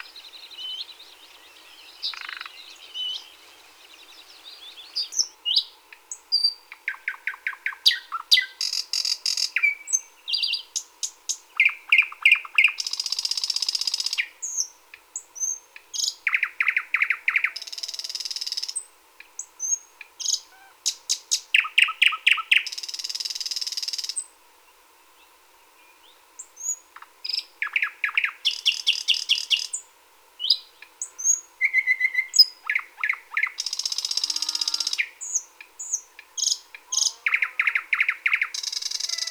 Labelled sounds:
Thrush Nightingale (Luscinia luscinia)